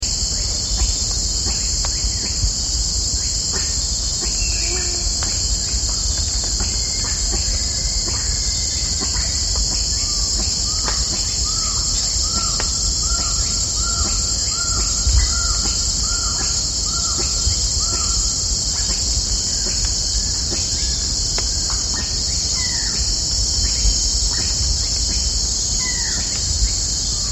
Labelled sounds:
Salvin's Curassow (Mitu salvini)
- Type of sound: call
- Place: Tiputini Biodiversity Station, Napo, Ecuador
- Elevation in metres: 240
- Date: 1999-08-11 09:00